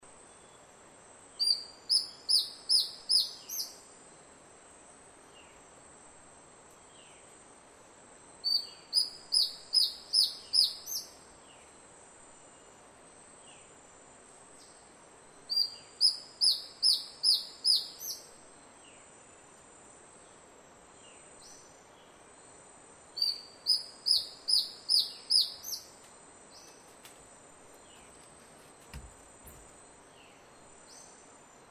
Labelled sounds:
Magdalena Antbird (Sipia palliata)
- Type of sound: song
- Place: Rio Claro, Doradal, Antioquia, Colombia
- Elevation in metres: 300
- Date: 2011-05-28 07:00